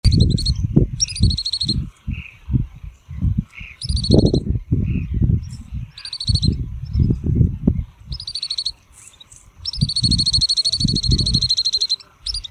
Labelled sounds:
Common Babbler (Argya caudata)
- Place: Surendranagar (near Vadla), Gujarat, India
- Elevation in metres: 10
- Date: 2023-01-08 15:30